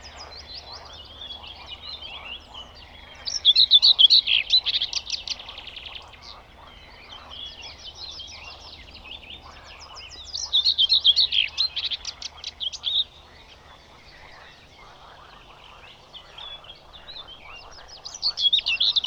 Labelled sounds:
Common Whitethroat (Curruca communis)
- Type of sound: song